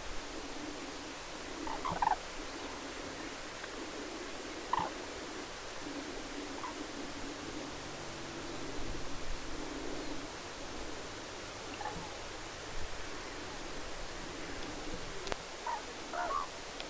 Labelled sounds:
Common Crane (Grus grus)
- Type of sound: call